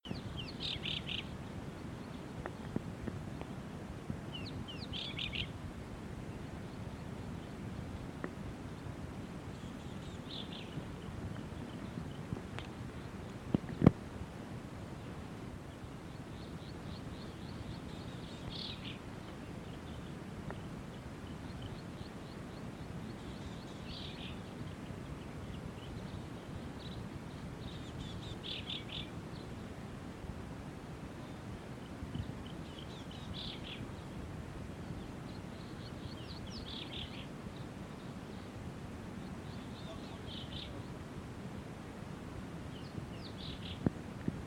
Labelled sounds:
Rattling Cisticola (Cisticola chiniana)
- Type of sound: song
- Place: Sandveld NR, Hoopstad, Free State, South Africa
- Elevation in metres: 1200
- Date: 1990-09-23 07:30